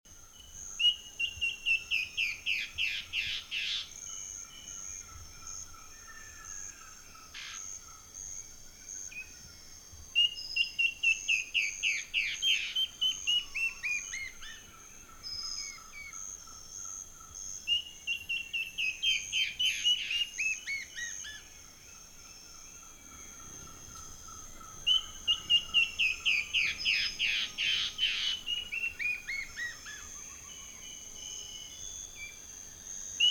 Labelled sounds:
Imeri Warbling Antbird (Hypocnemis flavescens)
- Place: PNN Chiribiquete, mesay Alto, Colombia
- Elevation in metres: 350
- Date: 2000-01-01